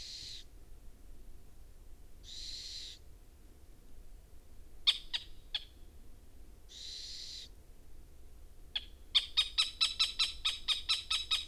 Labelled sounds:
Little Owl (Athene noctua)
- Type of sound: call